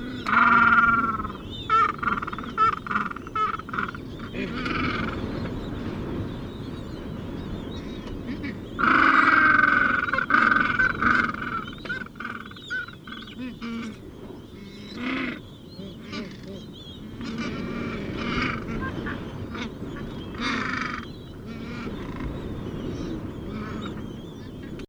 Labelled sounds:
Gentoo Penguin (Pygoscelis papua)
- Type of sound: call